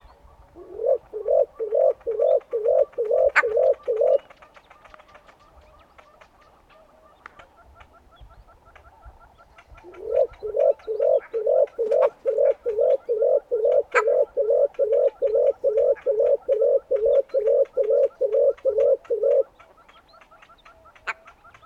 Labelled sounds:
White-winged Collared Dove (Streptopelia reichenowi)
- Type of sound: song
- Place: River Crossing near Dawa River, Ethiopia
- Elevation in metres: 970
- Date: 2011-02-07 08:00